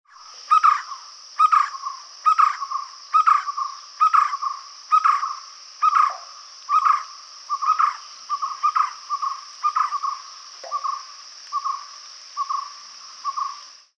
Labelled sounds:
White-cheeked Barbet (Psilopogon viridis)
- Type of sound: song
- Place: Thekkady--Bamboo Grooves, Kumily Thekkady Road, Idukki County, Kerala, India
- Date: 2017-04-12 17:30